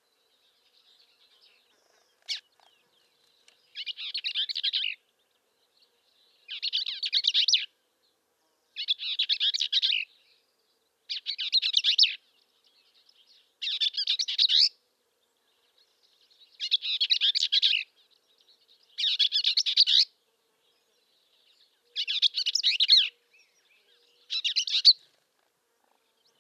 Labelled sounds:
Bell's Vireo (Vireo bellii)
- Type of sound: song